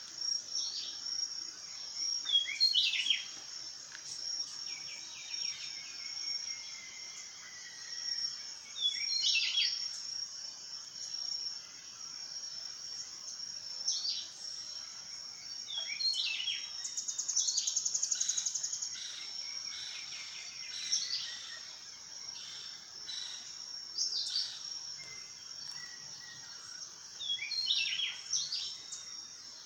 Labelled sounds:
Rufous-breasted Wren (Pheugopedius rutilus)
- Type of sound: song
- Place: El Valle de Antón, Coclé Province, Panama
- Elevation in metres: 600
- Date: 2021-06-26 06:34
- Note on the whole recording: 23 background species in this 23-minute recording. Best Rufous-breasted Wren songs are at 2:18 to 3:07, 7:15 to 9:10, and 21:50 to 22:40. Two creeks were echoing in the background. Recording was unmodified